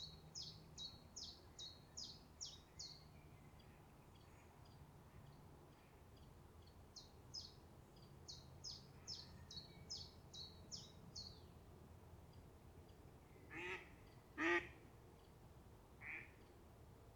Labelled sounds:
Common Chiffchaff (Phylloscopus collybita)